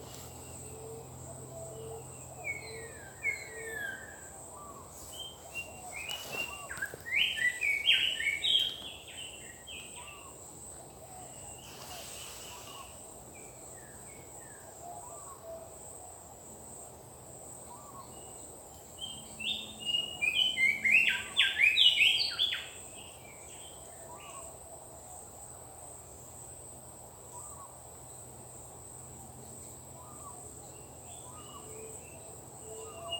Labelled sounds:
Grey Whistler (Pachycephala simplex)
- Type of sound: song